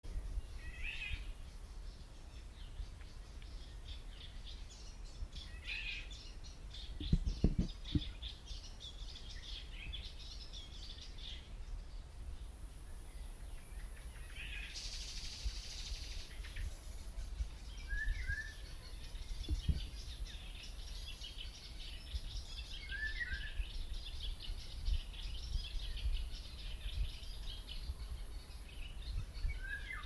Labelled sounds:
Eurasian Golden Oriole (Oriolus oriolus)
- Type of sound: call, song
- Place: Eğirdir, Eğirdir, Isparta, Turkey
- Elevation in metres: 900
- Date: 2018-05-19 11:30